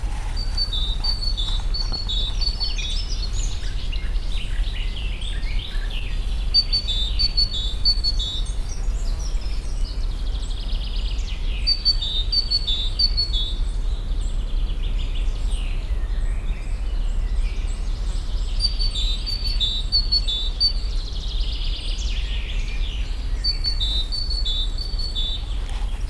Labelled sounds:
Great Tit (Parus major)
- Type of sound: song
- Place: Palangos miesto savivaldybė (near Palanga), Palangos miesto savivaldybė, Klaipėda County, Lithuania
- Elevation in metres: 10
- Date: 2014-06-04 14:28
- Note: Conifer woodland, planted; canopy at some 30-35 m. Undergrowth with other native plants not dense. Behind beach dunes. After playback